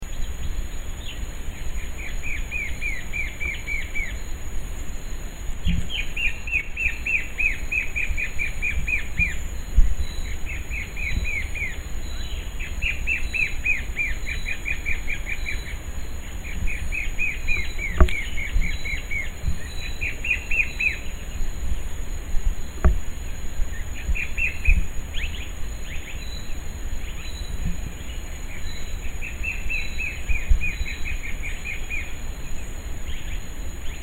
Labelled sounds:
Silvery-flanked Antwren (Myrmotherula luctuosa)
- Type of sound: call
- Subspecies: luctuosa
- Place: Porto Seguro, Bahia, Brazil
- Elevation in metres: 80
- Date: 2011-10-30 07:00
- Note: filtrated insects sounds - FNJV 29766 - Casa da Floresta